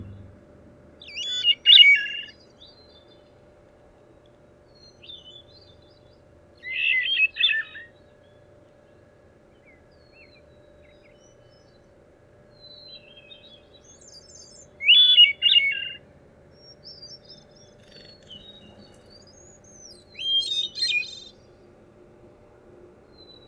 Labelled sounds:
Hermit Thrush (Catharus guttatus)
- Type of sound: song
- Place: Homer, Kenai Peninsula Borough, Alaska, United States
- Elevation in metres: 30
- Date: 2022-06-19 19:00